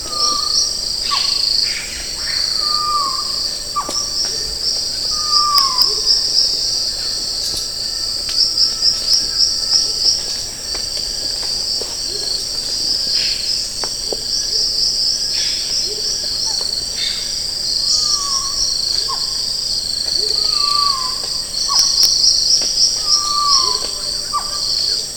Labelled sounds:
Pavonine Quetzal (Pharomachrus pavoninus)
- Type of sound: song
- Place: Brazil Fazenda Rancho Grande, Rondonia, Brazil
- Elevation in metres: 200
- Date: 1993-11-11